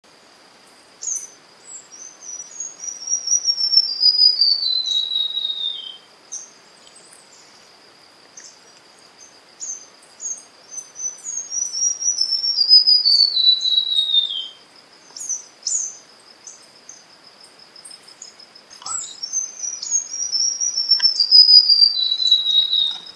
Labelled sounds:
White-rimmed Warbler (Myiothlypis leucoblephara)
- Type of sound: song
- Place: São Francisco de Paula, FLONA, Rio Grande do Sul, Brazil
- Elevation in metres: 900
- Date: 2018-03-05 10:03